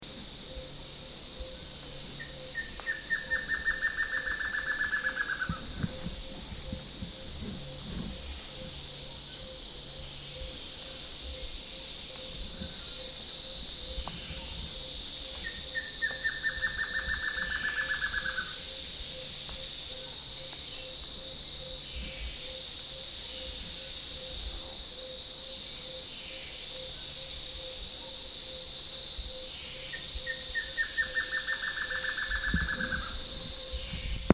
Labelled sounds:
Scarlet-rumped Trogon (Harpactes duvaucelii)
- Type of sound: song
- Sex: male
- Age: adult
- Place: Kinabatangan District (near Kinabatangan), Bahagian Sandakan, Sabah, Malaysia
- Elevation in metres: 10
- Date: 2022-05-27 07:00